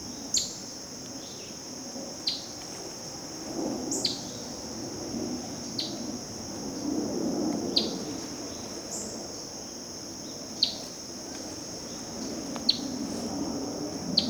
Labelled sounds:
Kentucky Warbler (Geothlypis formosa)
- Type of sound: alarm call
- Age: adult
- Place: Marshall Township (near Wexford), Allegheny County, Pennsylvania, United States
- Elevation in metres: 320
- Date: 2011-08-09 08:15
- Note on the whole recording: No modification. State Game Land No 203, but no exact coordinates